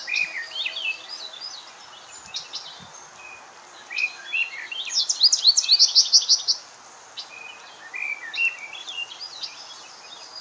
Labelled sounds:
Swainson's Thrush (Catharus ustulatus)
- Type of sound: song
- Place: Firestone Metropark, Summit County, Ohio, United States
- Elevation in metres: 300
- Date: 2017-05-06 08:30